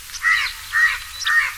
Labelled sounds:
Indian Jungle Crow (Corvus culminatus)
- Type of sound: call
- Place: Mt Abu, Rajasthan, India
- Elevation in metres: 1300
- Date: 2016-01-18 08:30